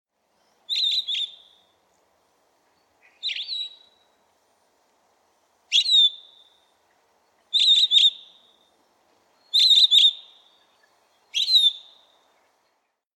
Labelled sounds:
Pine Grosbeak (Pinicola enucleator)
- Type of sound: call
- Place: Gammbåtlänningen, Västerbottens län, Sweden
- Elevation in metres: 10
- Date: 2019-10-24 08:30
- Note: Edited (filtered) version of XC503913